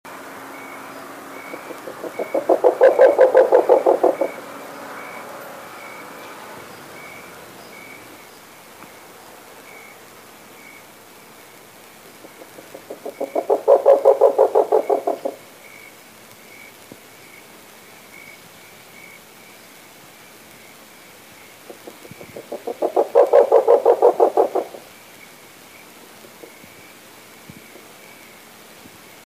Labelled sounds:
Rusty-barred Owl (Strix hylophila)
- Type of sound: song
- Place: Hotel Itaytyba - Aldeia dos Pioneiros, Tibagi, PR, Brazil
- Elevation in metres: 950
- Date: 2009-04-18 22:15